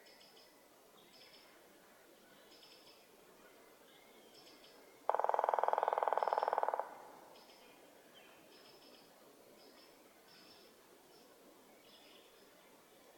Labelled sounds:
Grey-headed Woodpecker (Picus canus)
- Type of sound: drumming